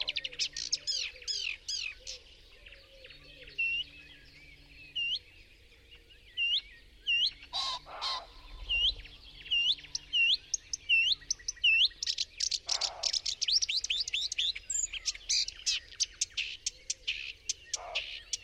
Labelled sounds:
Marsh Warbler (Acrocephalus palustris)
- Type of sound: song